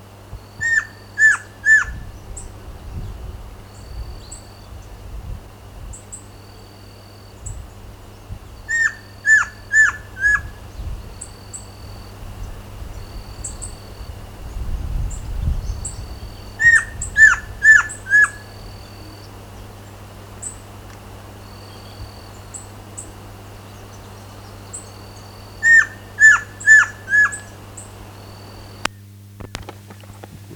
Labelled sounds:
Red-and-white Antpitta (Grallaria erythroleuca)
- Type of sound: call